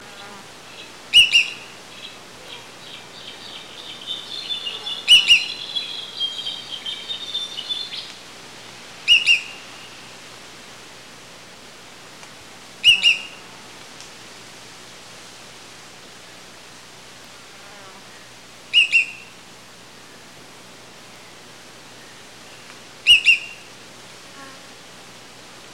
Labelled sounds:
Hooded Grosbeak (Hesperiphona abeillei)
- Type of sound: call
- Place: Rancho El Cielo, Tamaulipas, Mexico
- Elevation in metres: 1000
- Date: 2000-06-04 15:00
- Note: ID certainty 100%. (Archiv. tape 103 side B track 26 seq. A)